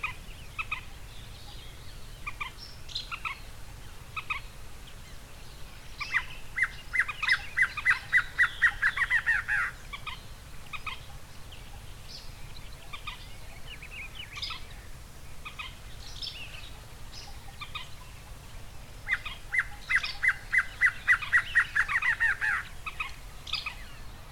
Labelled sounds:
Silvery-cheeked Antshrike (Sakesphorus cristatus)
- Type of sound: song